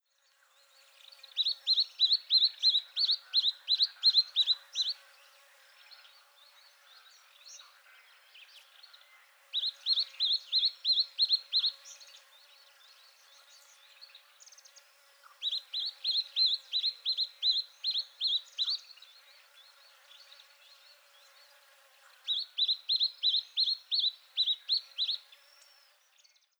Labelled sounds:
Masked Gnatcatcher (Polioptila dumicola)
- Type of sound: song
- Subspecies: dumicola
- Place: Copo, Santiago del Estero, Argentina
- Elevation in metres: 260
- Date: 2017-11-14 06:30
- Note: Thorny bush in sandy soil